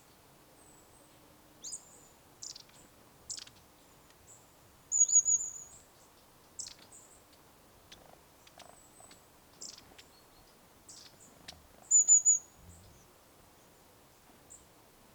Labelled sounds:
Long-tailed Tit (Aegithalos caudatus)